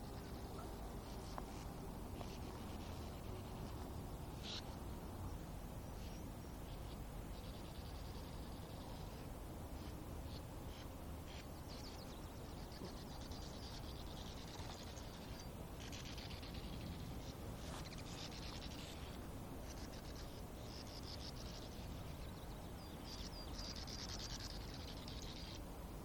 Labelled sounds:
Sand Martin (Riparia riparia)
- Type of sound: song